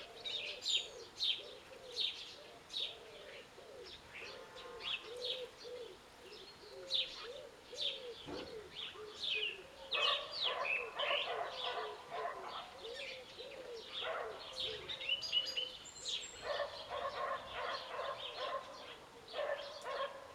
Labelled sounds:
Song Thrush (Turdus philomelos)
- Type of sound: song